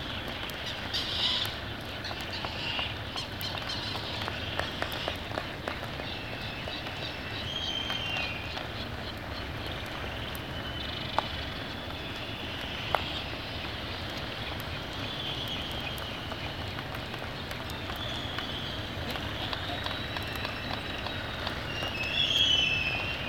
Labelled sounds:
Laysan Albatross (Phoebastria immutabilis)